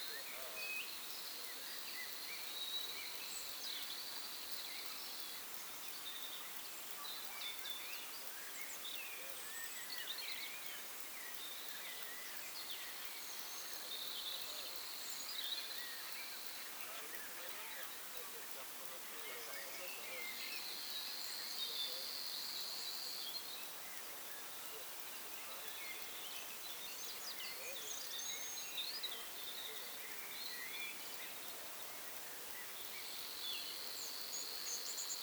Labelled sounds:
Savi's Warbler (Locustella luscinioides)